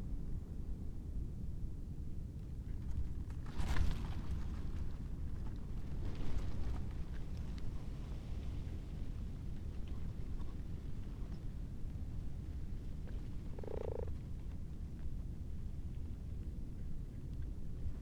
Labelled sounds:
Common Frog (Rana temporaria)
- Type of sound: advertisement call